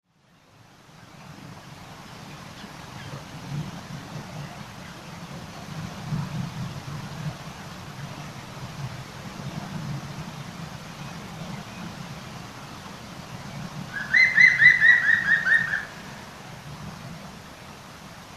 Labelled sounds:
European Green Woodpecker (Picus viridis)
- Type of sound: call
- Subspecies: karelini
- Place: Lippitte, Strelcha, Pazardzhik Province, Bulgaria
- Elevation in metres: 480
- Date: 2016-01-13 16:53
- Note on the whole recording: Calls at 00:13, 01:01, 02:04, 02:40, 03:15, 04:55, 05:57, 07:06